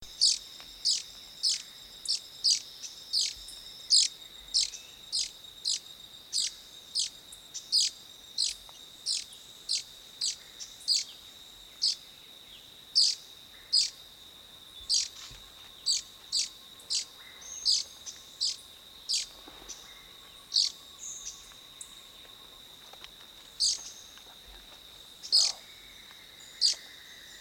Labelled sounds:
Dusky-tailed Antbird (Drymophila malura)
- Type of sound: song
- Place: Travesseiro, Rio Grande do Sul, Brazil
- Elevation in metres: 340
- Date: 2014-02-15 09:00